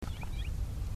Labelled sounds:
Red-rumped Swallow (Cecropis daurica)
- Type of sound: flight call
- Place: Peredo da Bemposta, Mogadouro, Bragança, Portugal
- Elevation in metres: 700
- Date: 2018-10-06 10:20